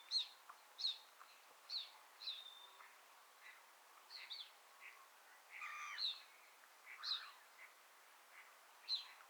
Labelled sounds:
Whiskered Tern (Chlidonias hybrida)
- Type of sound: flight call
- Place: Gmina Milicz, milicki, Województwo dolnośląskie, Poland
- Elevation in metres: 100
- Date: 2020-09-16 07:15
- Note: fish-ponds